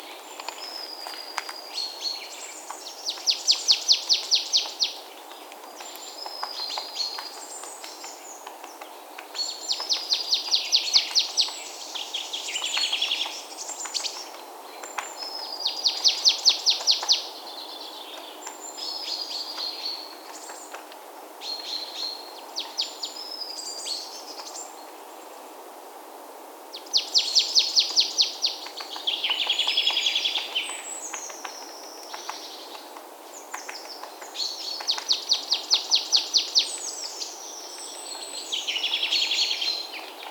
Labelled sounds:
Marsh Tit (Poecile palustris)
- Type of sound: song
- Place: Rheindelta - Rheinholz, Gaißau, Vorarlberg, Austria
- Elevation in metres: 420
- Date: 2021-02-14 8:15
- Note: probably same individual as XC621606